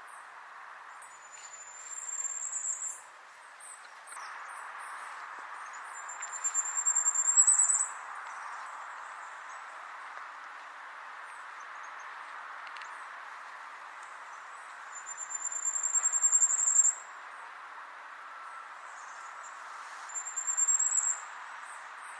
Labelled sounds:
Common Firecrest (Regulus ignicapilla)
- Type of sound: song